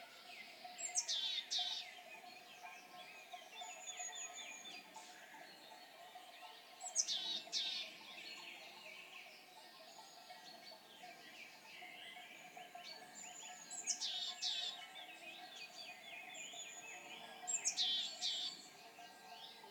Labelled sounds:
Willow Tit (Poecile montanus)
- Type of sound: call